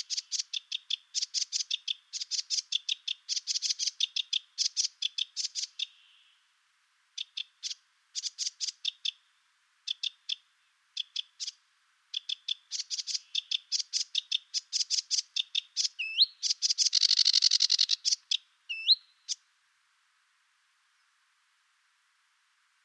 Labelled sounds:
Sedge Warbler (Acrocephalus schoenobaenus)